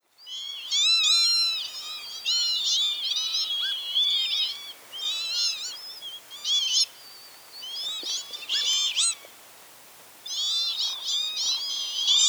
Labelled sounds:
Northern Lapwing (Vanellus vanellus)
- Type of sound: call, flight call
- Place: Kanissaare, Saaremaa Parish, Saare maakond, Estonia
- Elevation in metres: 10
- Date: 2020-08-18 06:30
- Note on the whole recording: Autumn flock on the field. NR, HPF